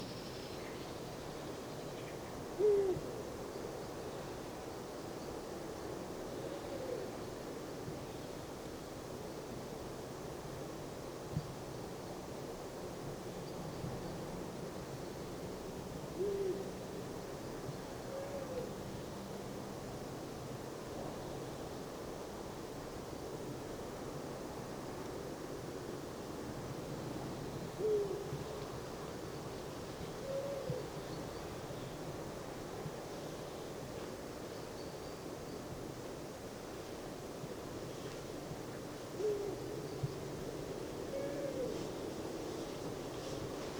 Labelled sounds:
Eurasian Eagle-Owl (Bubo bubo)
- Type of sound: song
- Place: Arrondissement d'Arles (near Saint-Rémy-de-Provence), Bouches-du-Rhone, Provence-Alpes-Côte d'Azur, France
- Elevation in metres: 260
- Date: 2022-02-12 18:00